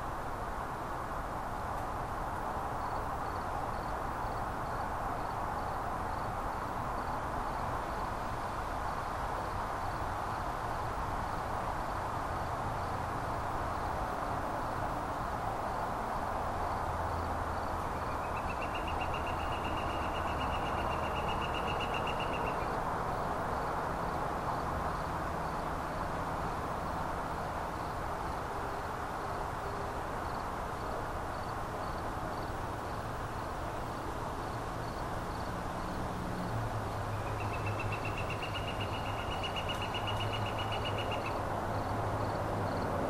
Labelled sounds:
Northern Flicker (Colaptes auratus)
- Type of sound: song